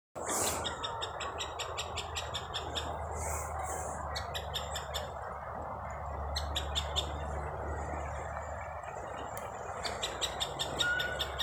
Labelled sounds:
Middle Spotted Woodpecker (Dendrocoptes medius)
- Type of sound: call
- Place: Odorheiu Secuiesc, Odorheiu Secuiesc, Harghita County, Romania
- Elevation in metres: 473
- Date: 2022-01-28 17:40